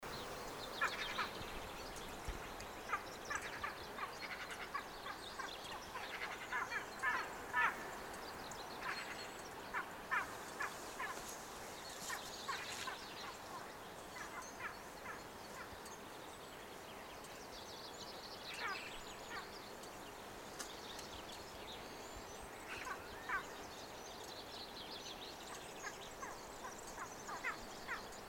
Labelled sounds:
Spanish Imperial Eagle (Aquila adalberti)
- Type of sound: call
- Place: Campiña (near Andújar), Jaén, Andalucía, Spain
- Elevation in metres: 600
- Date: 2014-02-19 10:00
- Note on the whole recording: Two second calendar-year birds interacting in flight